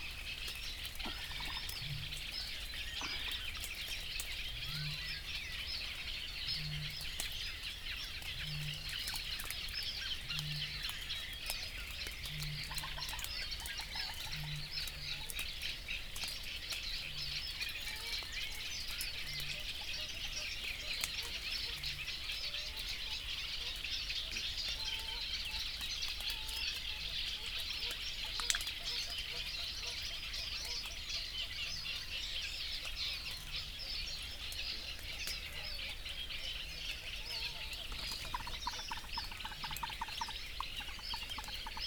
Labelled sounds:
Eurasian Bittern (Botaurus stellaris)
- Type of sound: song